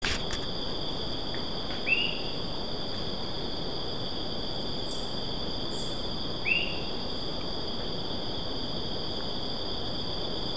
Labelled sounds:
Swainson's Thrush (Catharus ustulatus)
- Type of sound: call
- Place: San Vicente de Chucurí, Santander, Colombia
- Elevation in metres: 1700
- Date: 2017-11-20 08:00
- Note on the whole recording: Here I suggest for the first notes Henicorhina leucophrys and for the notes in the second part of the recording Cacicus uropygialis. But I'm not 100 per cent sure. cloudforest